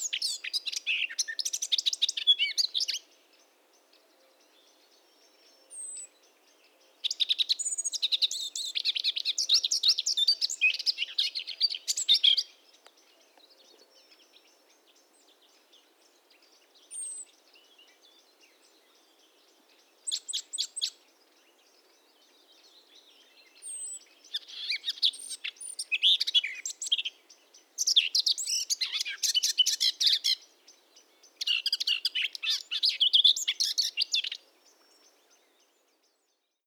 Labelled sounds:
Eurasian Blackcap (Sylvia atricapilla)